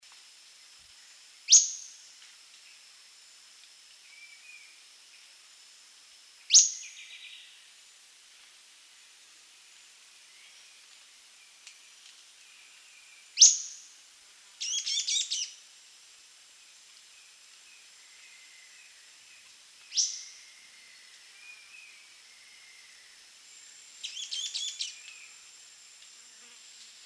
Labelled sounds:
Plain Xenops (Xenops minutus)
- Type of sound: call
- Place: São Gabriel da Cachoeira, Amazonas, Brazil
- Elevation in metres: 70
- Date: 1998-12-20 08:05